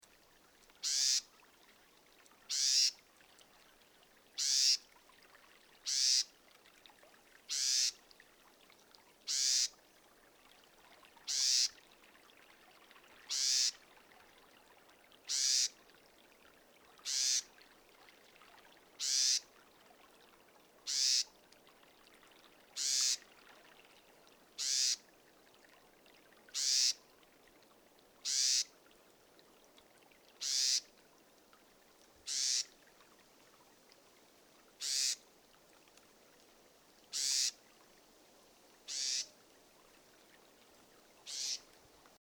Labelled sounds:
Bewick's Wren (Thryomanes bewickii)
- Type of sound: alarm call
- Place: Indian Painted Rocks, Little Spokane River Natural Area, United States
- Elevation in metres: 700
- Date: 2014-01-04 12:24